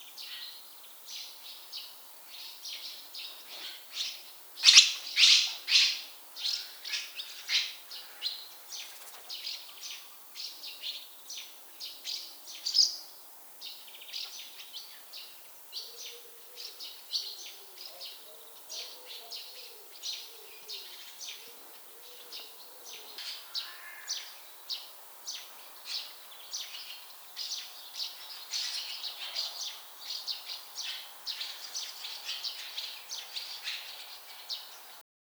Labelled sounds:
Barn Swallow (Hirundo rustica)